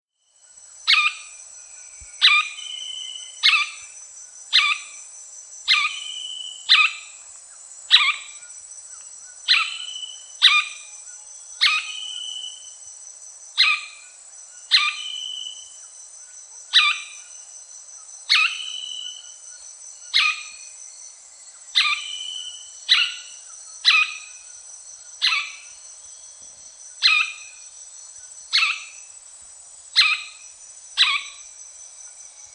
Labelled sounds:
Olive-backed Foliage-gleaner (Automolus infuscatus)
- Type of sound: call
- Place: ACTS Explornapo, Loreto, Peru
- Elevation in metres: 120
- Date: 2010-07-23 18:00